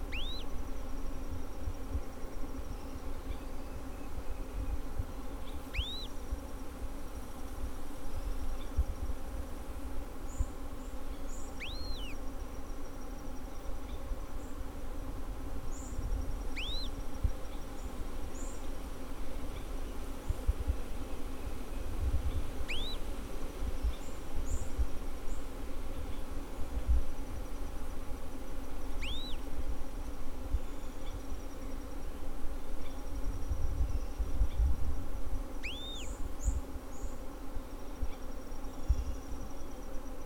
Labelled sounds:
Long-tailed Tyrant (Colonia colonus)
- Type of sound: song